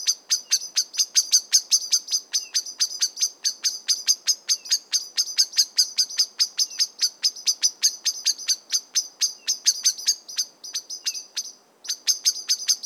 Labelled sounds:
Common Blackbird (Turdus merula)